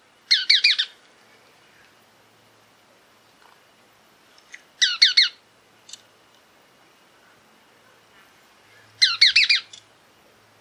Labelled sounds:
Mouse-colored Tyrannulet (Phaeomyias murina)
- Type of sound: song
- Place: Indiara, Goiás, Brazil
- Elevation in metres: 700
- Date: 2021-07-30 13:28